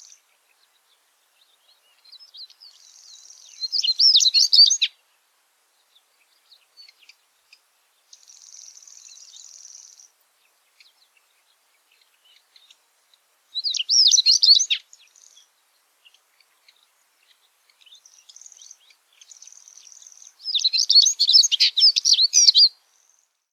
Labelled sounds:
Siberian Stonechat (Saxicola maurus)
- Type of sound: song